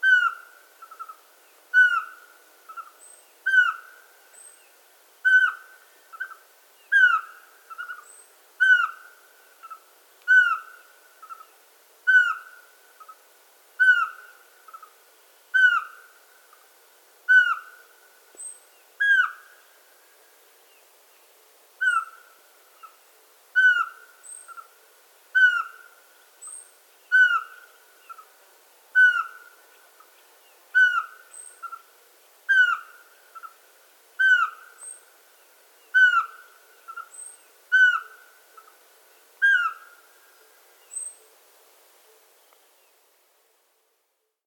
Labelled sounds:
Eurasian Pygmy Owl (Glaucidium passerinum)
- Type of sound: song